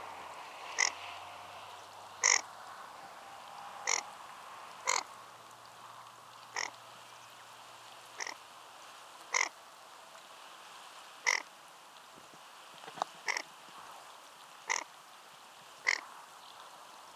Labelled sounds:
Barrow's Goldeneye (Bucephala islandica)